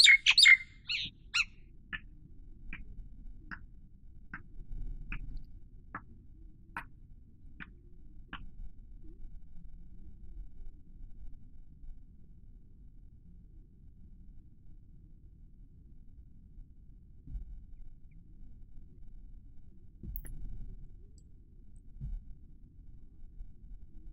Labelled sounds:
Common Myna (Acridotheres tristis)
- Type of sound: call